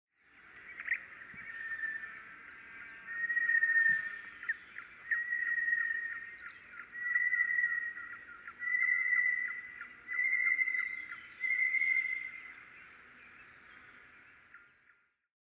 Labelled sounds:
Little Tinamou (Crypturellus soui)
- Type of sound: song
- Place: Zanderij, Airport area, Suriname
- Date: 2014-03-14